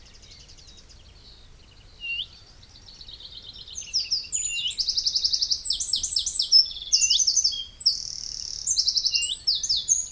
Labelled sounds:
Willow Warbler (Phylloscopus trochilus)
- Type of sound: call, song
- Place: Ryedale District (near West Lutton), North Yorkshire, England, United Kingdom
- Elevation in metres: 100
- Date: 2016-06-21 06:07
- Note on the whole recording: Willow warbler call ... not filtered ... open lavalier mics clipped to clothes pegs fastened to branches ... recorded close to birds nest site